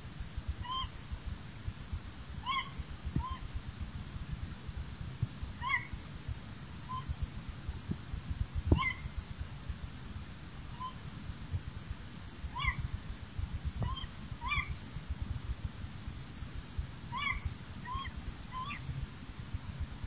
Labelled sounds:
Tawny Owl (Strix aluco)
- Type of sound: alarm call